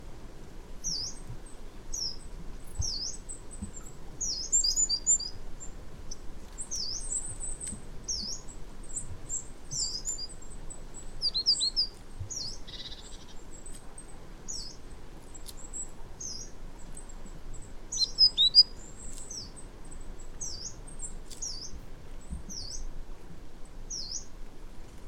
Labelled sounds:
Yellow-browed Warbler (Phylloscopus inornatus)
- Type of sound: call
- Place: Horssten, Uppland, Sweden
- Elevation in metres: 0
- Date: 2022-09-22 11:30